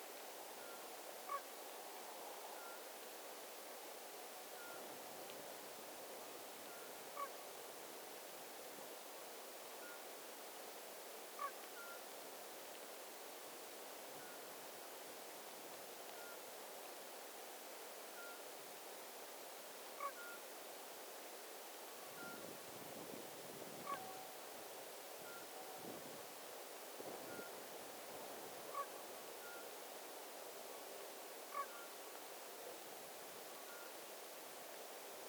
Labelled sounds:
Eurasian Pygmy Owl (Glaucidium passerinum)
- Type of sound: song
- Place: Gemeinde Thüringerberg (near Schnifis), Bludenz District, Vorarlberg, Austria
- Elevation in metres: 1500
- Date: 2021-03-02 18:35
- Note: at late dusk